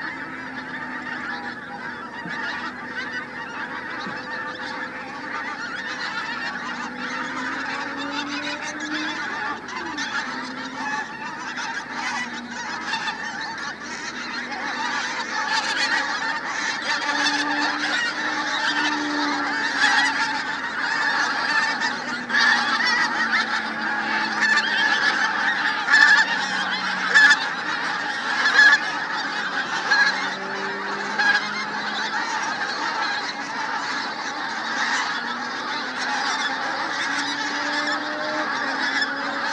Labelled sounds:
Pink-footed Goose (Anser brachyrhynchus)